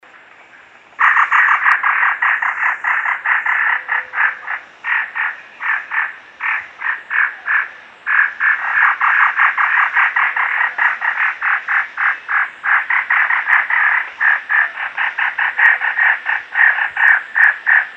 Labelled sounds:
Great Antshrike (Taraba major)
- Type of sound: alarm call
- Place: Rio Chandless, Parque Estadual Chandless, Manoel Urbano, Acre, Brazil
- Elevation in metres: 210
- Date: 2008-02-21 7:35
- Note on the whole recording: DCB 606-11B